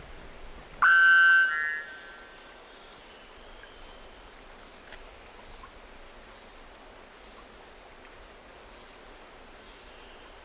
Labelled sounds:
Bearded Bellbird (Procnias averano)
- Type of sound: call, song
- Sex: male
- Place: Sección Capital Gran Sabana, La Gran Sabana, Bolívar, Venezuela
- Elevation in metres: 1300
- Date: 2007-06-11 10:30
- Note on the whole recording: Songs of one perched bellbird. Recorded near the main road. Also calls of a distant bellbird